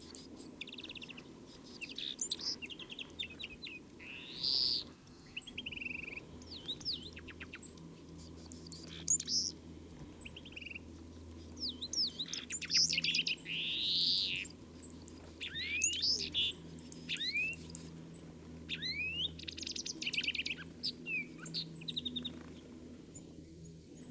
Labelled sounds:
European Greenfinch (Chloris chloris)
- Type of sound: song